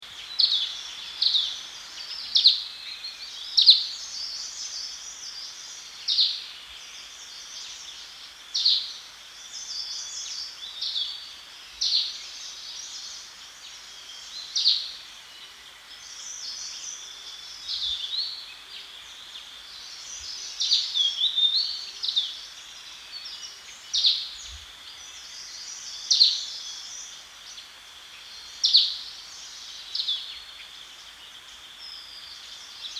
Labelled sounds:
Hume's Treecreeper (Certhia manipurensis)
- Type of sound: call
- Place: Doi Inthanon, Thailand
- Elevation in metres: 2000